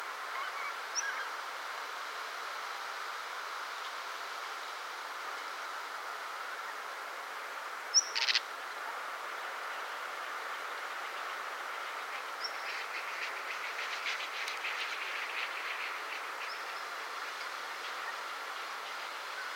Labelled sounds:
Black Redstart (Phoenicurus ochruros)
- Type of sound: nocturnal flight call
- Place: Bremerhaven, Bremen, Germany
- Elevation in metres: 10
- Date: 2023-03-31 01:00
- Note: "roll call" similar as in XC702002